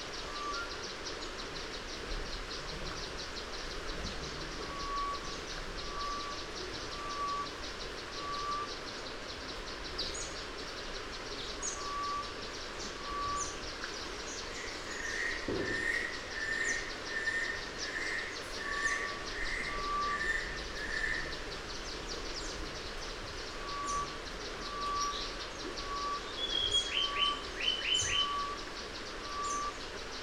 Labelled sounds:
Grey-headed Bushshrike (Malaconotus blanchoti)